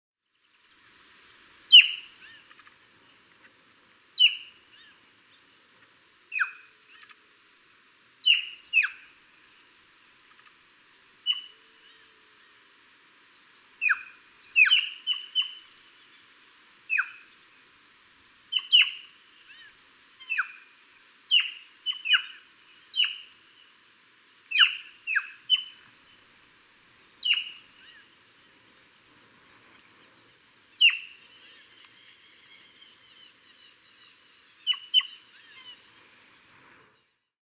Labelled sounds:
Plush-crested Jay (Cyanocorax chrysops)
- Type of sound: call
- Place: Lake south of Santa Laura pass, Salta, Argentina
- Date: 2013-10-15 16:00